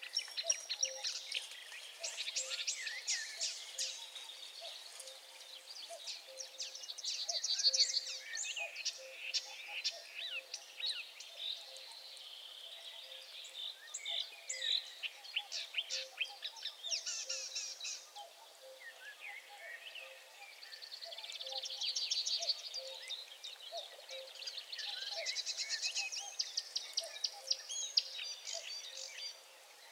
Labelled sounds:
Yellowhammer (Emberiza citrinella)